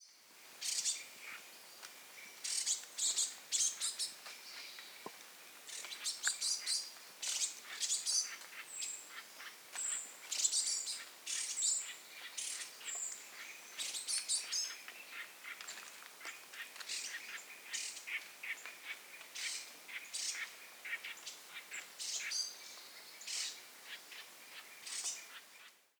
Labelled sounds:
Coal Tit (Periparus ater)
- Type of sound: call
- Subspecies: phaeonotus
- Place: Naharkhoran trail, Gorgan, Golestan Province, Iran
- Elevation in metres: 950
- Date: 2019-11-23 11:40
- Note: High-pass filtered (1000HZ, 6dB)